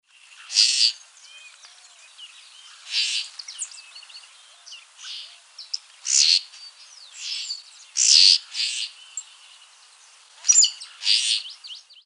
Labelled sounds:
Screaming Cowbird (Molothrus rufoaxillaris)
- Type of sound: song
- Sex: female, male
- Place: Monte Yucat, San Martín, Cordoba, -32.36, -63.64, Argentina
- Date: 1984-11-01 10:00
- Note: Up to 4 pairs of Screaming Cowbirds singing and calling